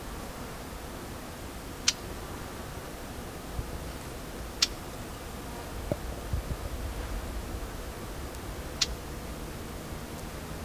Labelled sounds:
Marsh Warbler (Acrocephalus palustris)
- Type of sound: alarm call, call, "tek" call
- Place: Motteggiana, Provincia di Mantova, Lombardia, Italy
- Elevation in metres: 20
- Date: 2020-09-12 08:30